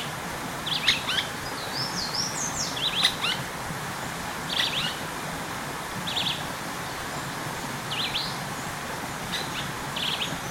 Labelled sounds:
White-eyed Foliage-gleaner (Automolus leucophthalmus)
- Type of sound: call